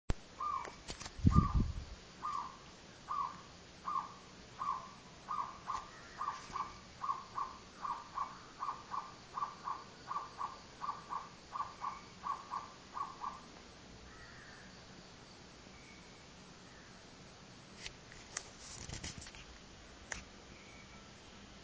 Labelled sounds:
Jungle Owlet (Glaucidium radiatum)
- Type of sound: call
- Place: Vazhayila, Thiruvananthapuram, Kerala, India
- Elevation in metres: 50
- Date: 2013-10-23 00:30